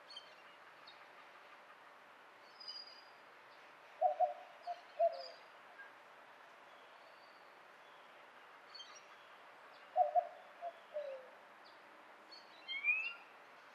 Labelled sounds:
White-winged Dove (Zenaida asiatica)
- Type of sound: song